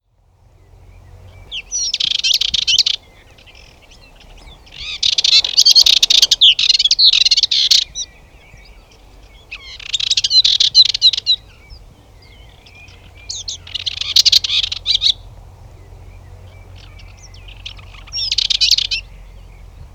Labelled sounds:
Dartford Warbler (Curruca undata)
- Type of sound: song
- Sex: male
- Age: adult
- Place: Pietrapaola, Province of Cosenza, Calabria, Italy
- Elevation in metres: 460
- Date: 2022-05-01 18:52